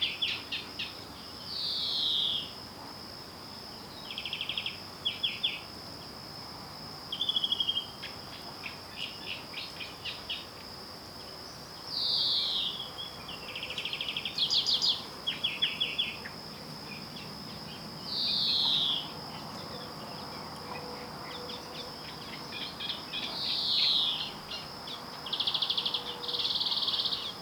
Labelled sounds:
European Greenfinch (Chloris chloris)
- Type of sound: song